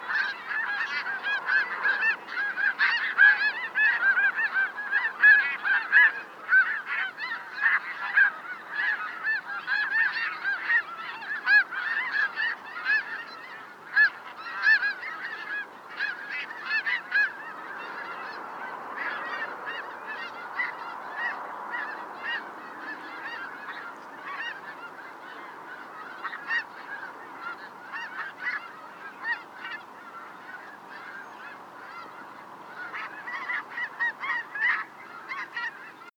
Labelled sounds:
Snow Goose (Anser caerulescens)
- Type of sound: call
- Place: Iona beach regional park, Canada
- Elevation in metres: 0
- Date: 2019-10-14 10:30
- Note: High pass filter (1000 Hz, 6dB), around 1000 of geese